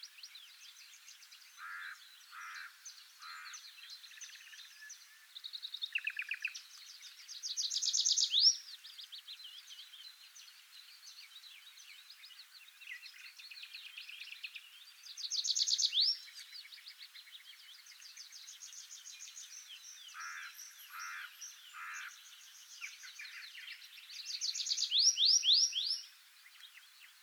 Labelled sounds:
Tree Pipit (Anthus trivialis)
- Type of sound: song